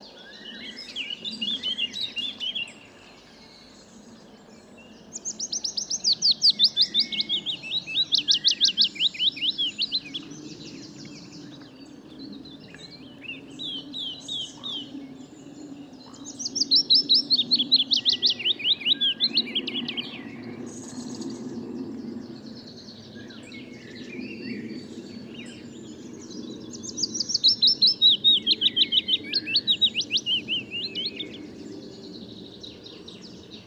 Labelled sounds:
Willow Warbler (Phylloscopus trochilus)
- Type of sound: song
- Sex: male
- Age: adult
- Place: RSPB Ham Wall, Somerset, England, United Kingdom
- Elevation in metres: 0
- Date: 2023-05-17 10:01
- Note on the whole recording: Normalised to -3db